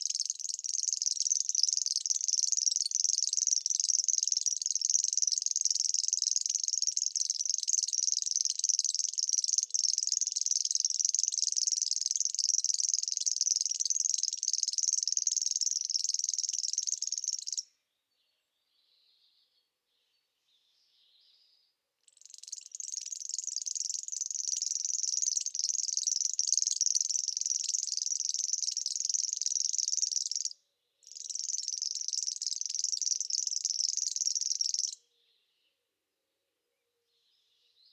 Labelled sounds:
Common Grasshopper Warbler (Locustella naevia)